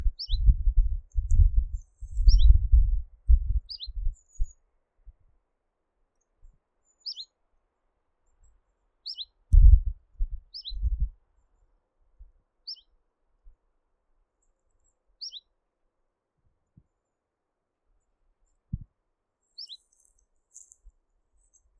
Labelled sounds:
Common Chiffchaff (Phylloscopus collybita)
- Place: Credaro, Province of Bergamo, Lombardy, Italy
- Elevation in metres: 200
- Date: 2024-01-13 16:00